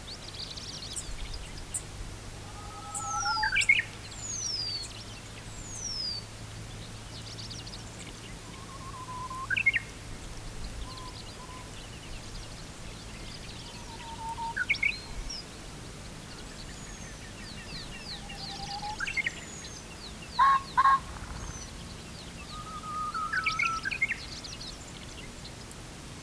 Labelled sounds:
Chinese Penduline Tit (Remiz consobrinus)